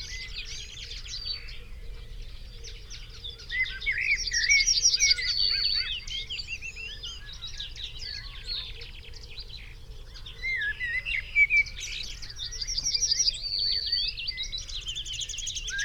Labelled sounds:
Yellowhammer (Emberiza citrinella)
- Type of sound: song